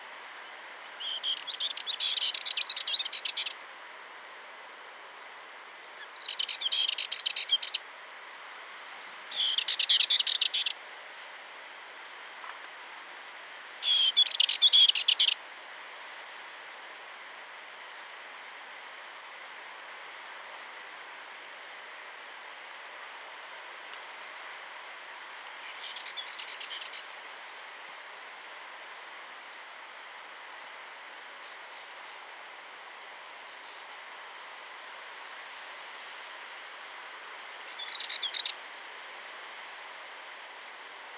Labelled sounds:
Dartford Warbler (Curruca undata)
- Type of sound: song
- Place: Ersa, Haute-Corse, Corsica, France
- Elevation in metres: 0
- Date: 2019-04-15 07:00